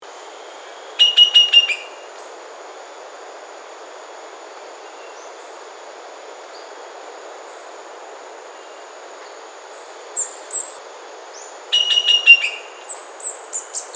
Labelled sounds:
Cinnamon Woodpecker (Celeus loricatus)
- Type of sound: song
- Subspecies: loricatus
- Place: Trail to the Rio Mira 4 km. west of Alto Tambo, Esmeraldas, Ecuador
- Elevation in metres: 450
- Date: 2008-01-20 11:20